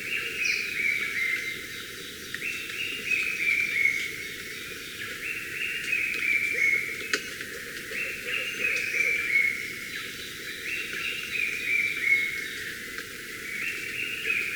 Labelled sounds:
Barred Long-tailed Cuckoo (Cercococcyx montanus)
- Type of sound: song